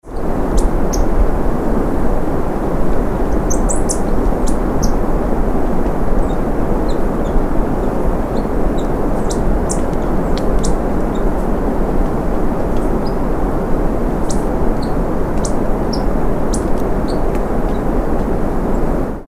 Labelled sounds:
Violet-throated Starfrontlet (Coeligena violifer)
- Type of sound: song?
- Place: Jocha, Marcapata, Cusco, Peru
- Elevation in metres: 3275
- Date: 2008-05-04 15:50